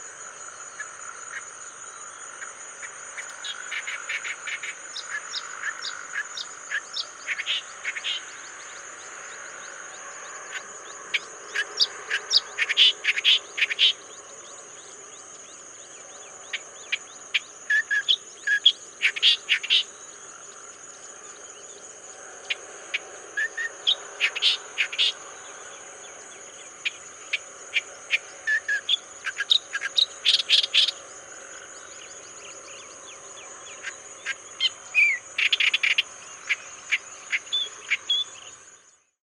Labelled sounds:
Clamorous Reed Warbler (Acrocephalus stentoreus)
- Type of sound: song